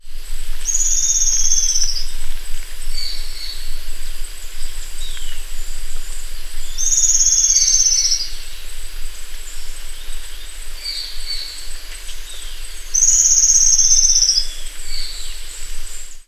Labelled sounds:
Foothill Stipplethroat (Epinecrophylla spodionota)
- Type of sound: song
- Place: Wild Sumaco Lodge, Cantón Archidona, Napo, Ecuador
- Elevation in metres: 1500
- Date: 2024-03-07 06:28